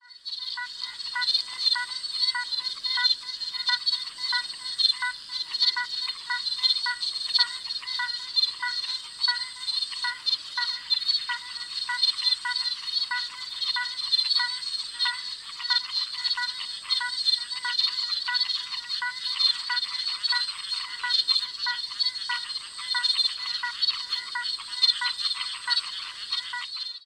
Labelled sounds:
Desert Froglet (Crinia deserticola)
- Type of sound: advertisement call
- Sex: male
- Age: adult
- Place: Biboohra, Mareeba Shire, Queensland, Australia
- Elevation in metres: 380
- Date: 2014-12-17 23:30
- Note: Crinia is the higher pitched tinking througout. The even metallic "ponk" call is Limnodynastes convexiusculus